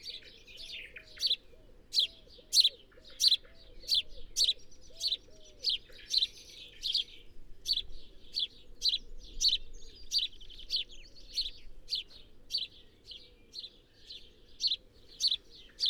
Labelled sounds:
House Sparrow (Passer domesticus)
- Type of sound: song
- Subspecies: domesticus
- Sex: male
- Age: adult
- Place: Ryedale District (near Helperthorpe), North Yorkshire, England, United Kingdom
- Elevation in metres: 80
- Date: 2020-05-23 06:16
- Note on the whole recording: House sparrow call ... dpa 4060 in parabolic to MIxPre3 ... not edited ... background noise